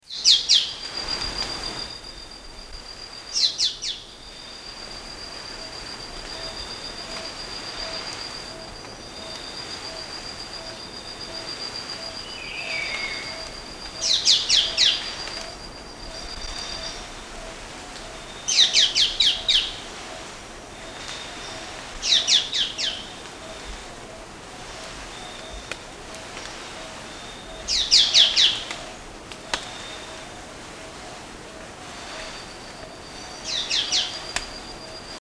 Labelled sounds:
Choco Tapaculo (Scytalopus chocoensis)
- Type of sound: song
- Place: Narino; El Pangan Nature Reserve, near Junin, Colombia
- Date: 2008-02-23